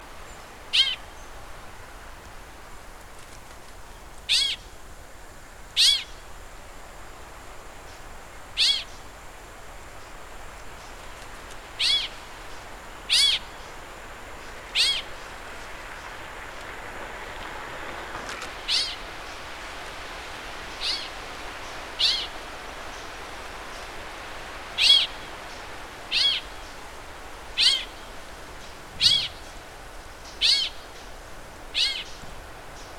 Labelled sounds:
Golden-winged Cacique (Cacicus chrysopterus)
- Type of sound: call
- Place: Aparados da Serra, Rio Grande do Sul, Brazil
- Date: 2005-08-06 08:00
- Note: ID certainty 100%. (Archiv. tape 381 side A track 27 seq. A)